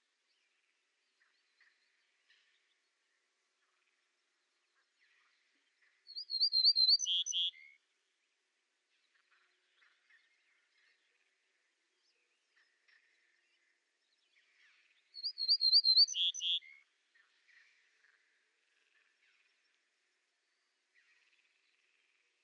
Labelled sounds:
Ortolan Bunting (Emberiza hortulana)
- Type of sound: song